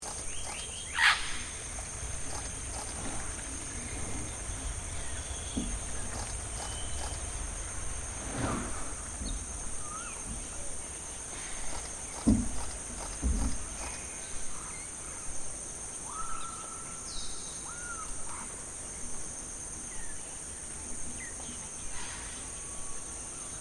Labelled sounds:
Grey Parrot (Psittacus erithacus)
- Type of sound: song
- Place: Lobeke National Park, Gran Savanna, platform, Cameroon
- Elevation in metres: 400
- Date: 2019-03-14 17:00